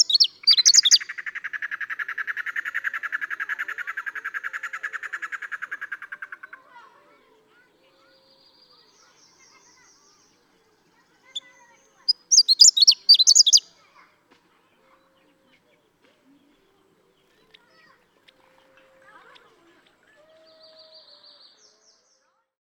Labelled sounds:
Souimanga Sunbird (Cinnyris sovimanga)
- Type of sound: song